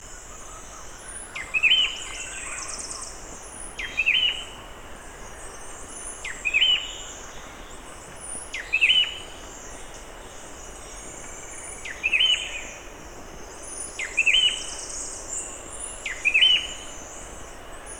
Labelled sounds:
Grey-breasted Wood Wren (Henicorhina leucophrys)
- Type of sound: song
- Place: Yacambu NP, Lara 1300 -, Venezuela
- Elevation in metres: 1750
- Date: 1996-07-05 07:00